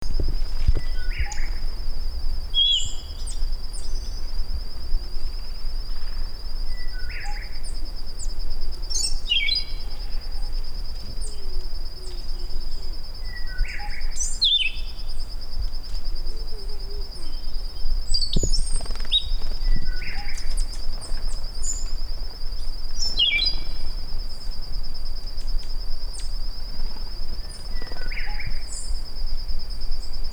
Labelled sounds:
Pale-eyed Thrush (Turdus leucops)
- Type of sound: song
- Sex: male
- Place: Distrito Metropolitano de Quito, Pichincha, Parroquia Nanegalito, Nueva Granada, Hacienda Los Yumbos, Ecuador
- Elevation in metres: 1600
- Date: 2020-08-30 16:51